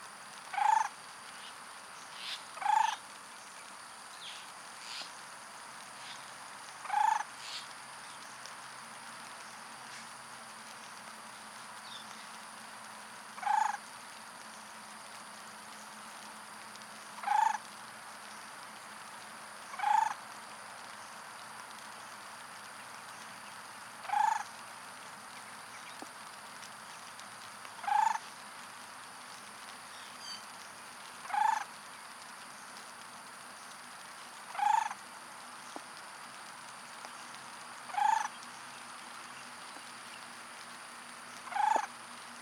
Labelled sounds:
Lineated Barbet (Psilopogon lineatus)
- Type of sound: call
- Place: Jurong Lake Gardens, Singapore
- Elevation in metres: 10
- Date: 2022-10-24 08:50